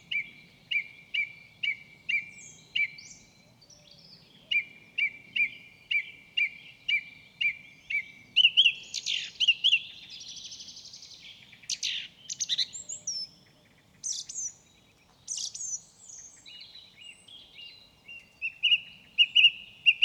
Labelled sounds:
Song Thrush (Turdus philomelos)
- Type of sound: song